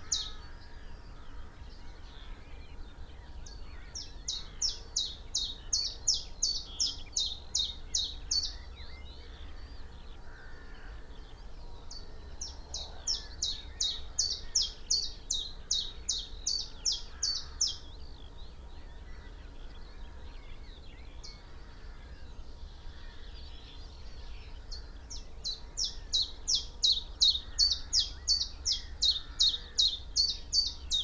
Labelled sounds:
Carrion Crow (Corvus corone)